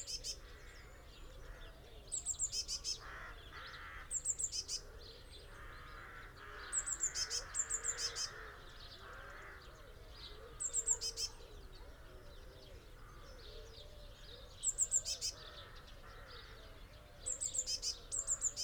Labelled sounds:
Rook (Corvus frugilegus)